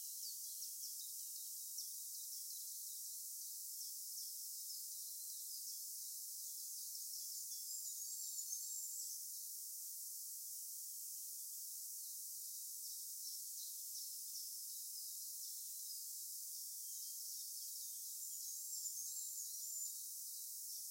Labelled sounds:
Goldcrest (Regulus regulus)
- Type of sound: song